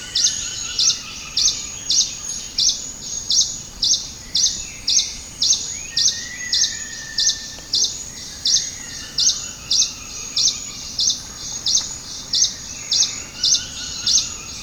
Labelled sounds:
Long-billed Hermit (Phaethornis longirostris)
- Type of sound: song